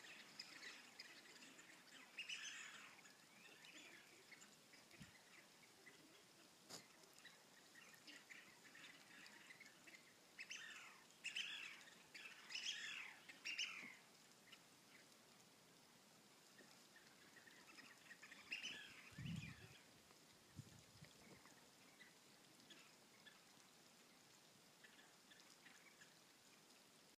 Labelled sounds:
Chiloe Wigeon (Mareca sibilatrix)
- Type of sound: call